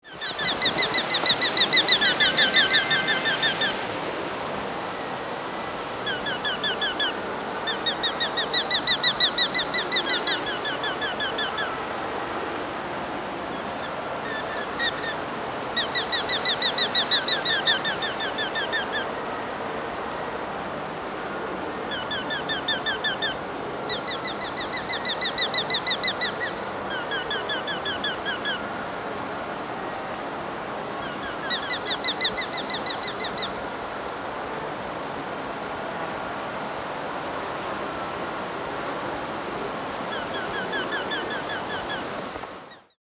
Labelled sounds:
Eurasian Hobby (Falco subbuteo)
- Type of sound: alarm call, flight call
- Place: Sojamaa, Tartu Parish, Tartu maakond, Estonia
- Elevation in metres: 40
- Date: 2019-08-17 11:30